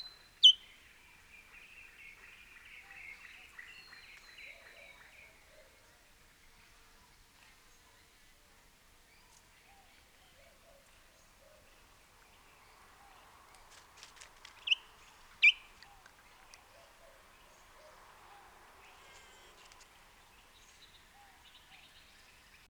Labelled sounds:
Streak-backed Oriole (Icterus pustulatus)
- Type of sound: call